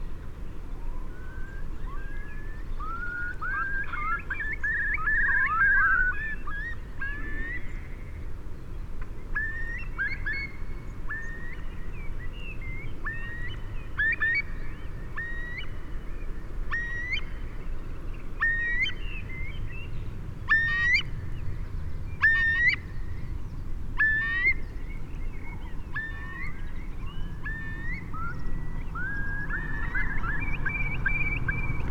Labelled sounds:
Eurasian Curlew (Numenius arquata)